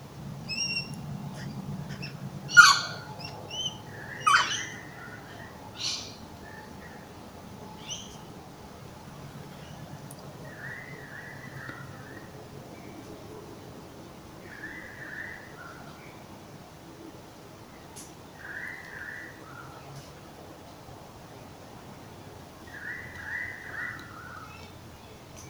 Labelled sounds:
Noisy Friarbird (Philemon corniculatus)
- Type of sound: song